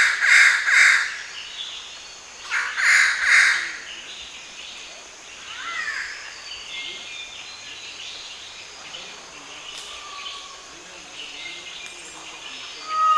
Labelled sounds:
Sickle-billed Vanga (Falculea palliata)